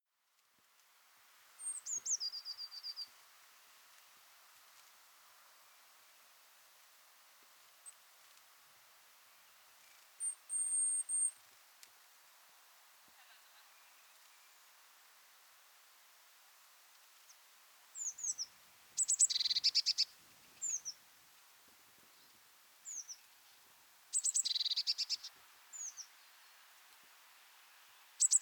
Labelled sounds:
Eurasian Blue Tit (Cyanistes caeruleus)
- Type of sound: call, song
- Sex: female, male
- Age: adult
- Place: Viborg, Viborg Municipality, Central Denmark Region, Denmark
- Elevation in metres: 40
- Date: 2020-03-13 14:25
- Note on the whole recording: 4 or 5 birds chasing each other in an evergreen